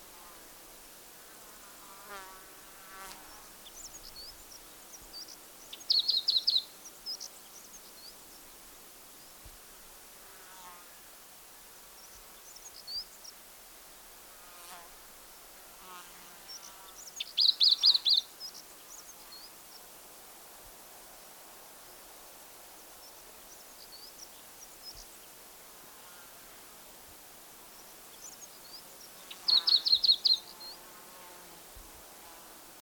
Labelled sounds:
Sulphur-bellied Warbler (Phylloscopus griseolus)
- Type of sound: song